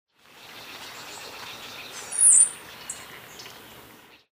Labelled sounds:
Olive Sparrow (Arremonops rufivirgatus)
- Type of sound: call
- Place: Salineno, Starr Co., TX, United States
- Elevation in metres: 60
- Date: 2017-12-16 08:36